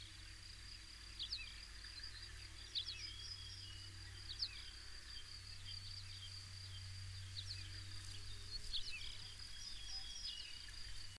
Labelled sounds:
Tawny Pipit (Anthus campestris)